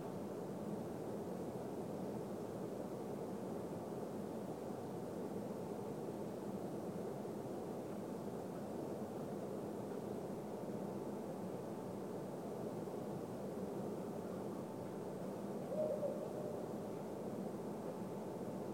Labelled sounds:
Himalayan Owl (Strix nivicolum)
- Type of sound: song